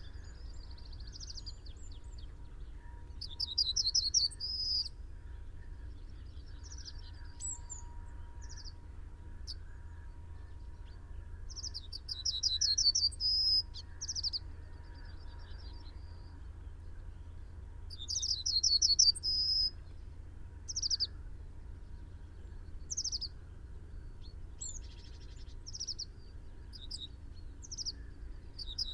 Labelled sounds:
Yellowhammer (Emberiza citrinella)
- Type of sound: song